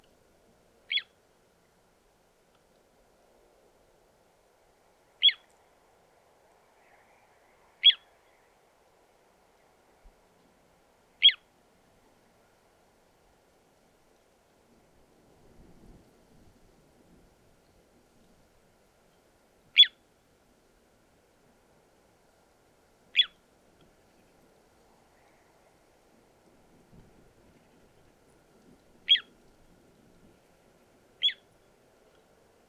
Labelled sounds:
Little Ringed Plover (Charadrius dubius)
- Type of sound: call
- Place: Hyères, Var, Provence-Alpes-Côte d'Azur, France
- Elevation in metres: 0
- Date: 2020-04-02 18:10